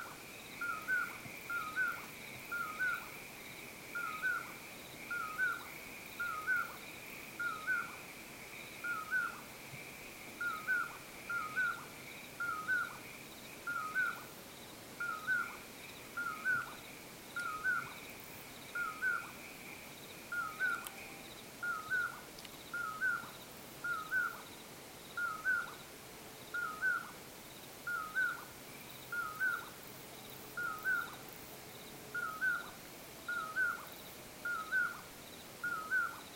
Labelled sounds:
Common Poorwill (Phalaenoptilus nuttallii)
- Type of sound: song